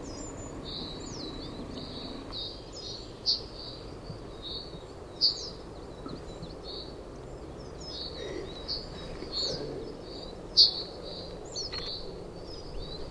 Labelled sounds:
Yellowhammer (Emberiza citrinella)
- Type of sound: call